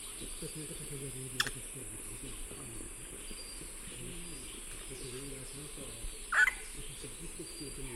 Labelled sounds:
Crested Drongo (Dicrurus forficatus)
- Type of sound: call
- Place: Bealanana, Bealanana, Mahajanga, Madagascar
- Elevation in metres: 1200
- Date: 2017-11-13 09:30